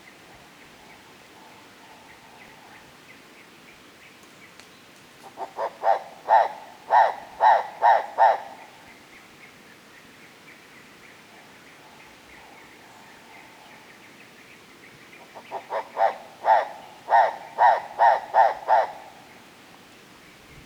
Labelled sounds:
Hartlaub's Turaco (Tauraco hartlaubi)
- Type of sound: song